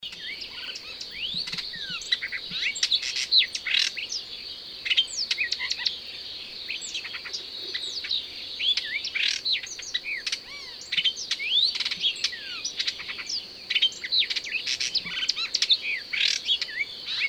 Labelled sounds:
Hooded Oriole (Icterus cucullatus)
- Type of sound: dawn song
- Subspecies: nelsoni
- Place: Portal, Arizona, United States
- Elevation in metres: 1400
- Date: 2013-07-11 04:57